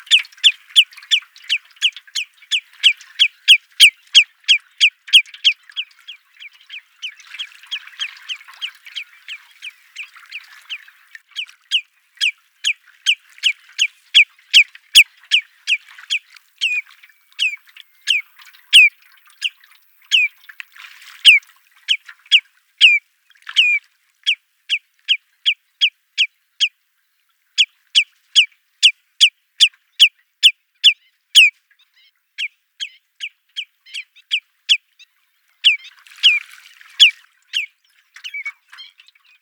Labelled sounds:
Common Redshank (Tringa totanus)
- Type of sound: alarm call
- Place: Diaccia Botrona marsh, Castiglione della Pescaia, Italy
- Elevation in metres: 0
- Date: 2013-06-19 06:30